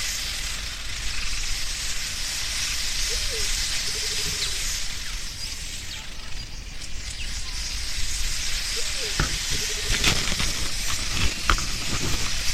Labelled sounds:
Chestnut Weaver (Ploceus rubiginosus)
- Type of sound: song